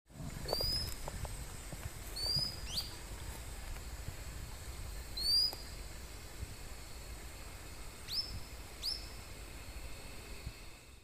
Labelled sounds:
Dusky Purpletuft (Iodopleura fusca)
- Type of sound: call
- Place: camp Aya, Trinité Nature Reserve, French Guiana
- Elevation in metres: 150
- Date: 2009-10-14 09:45